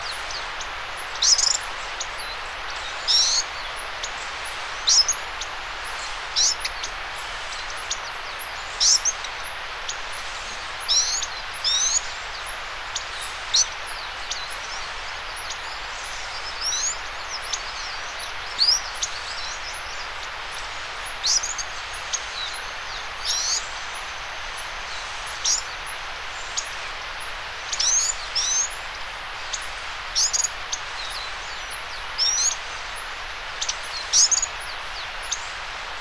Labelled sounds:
White-banded Tyrannulet (Mecocerculus stictopterus)
- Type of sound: call
- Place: Páramo del Batallon, Tachira, Venezuela
- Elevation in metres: 2700
- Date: 1996-12-16 07:00
- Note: ID certainty 100%. (Archiv. tape 48 side A track 2 seq. A)